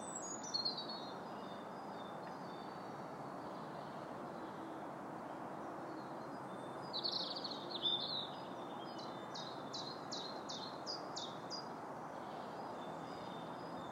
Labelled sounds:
Common Chiffchaff (Phylloscopus collybita)